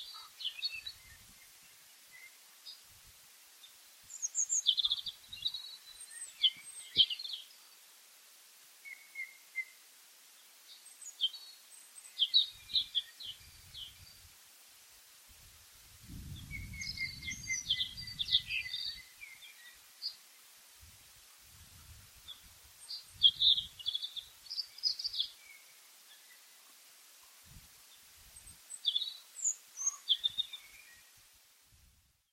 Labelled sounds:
Grey-headed Woodpecker (Picus canus)
- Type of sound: call